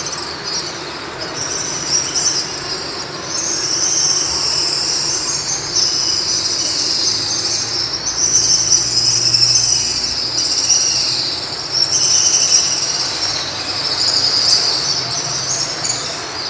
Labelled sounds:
House Swift (Apus nipalensis)
- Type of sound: flight call